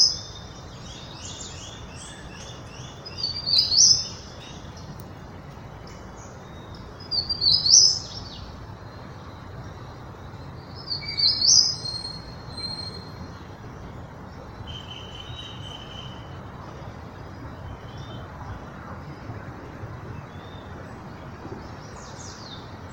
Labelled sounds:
Isthmian Wren (Cantorchilus elutus)
- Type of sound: song